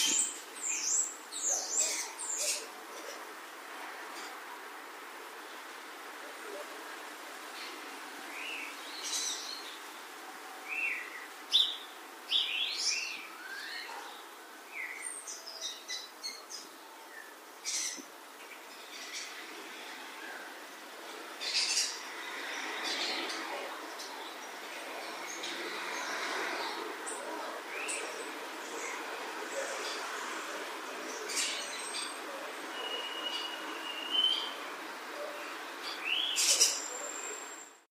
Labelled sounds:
Common Starling (Sturnus vulgaris)